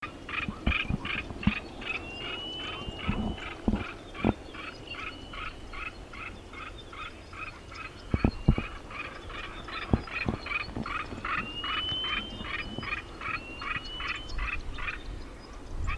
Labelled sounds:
Northern Black Korhaan (Afrotis afraoides)
- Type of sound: call
- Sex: male
- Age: adult
- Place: Bethanie area, Wurasoord, Edenburg, Free State, South Africa
- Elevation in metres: 1400
- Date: 2021-01-13 07:00